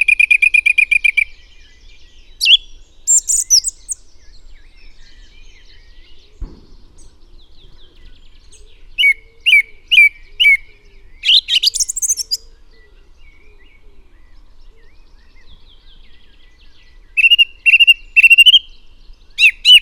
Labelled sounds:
Song Thrush (Turdus philomelos)
- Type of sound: song